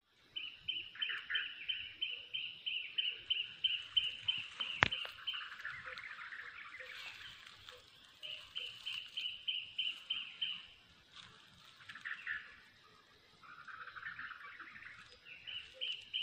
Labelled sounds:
Black-headed Apalis (Apalis melanocephala)
- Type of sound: song
- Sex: male
- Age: adult
- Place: Chama forest, Meru, Arusha Region, Tanzania
- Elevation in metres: 1300
- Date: 2020-10-22 10:14
- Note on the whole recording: bird seen foraging in between climbers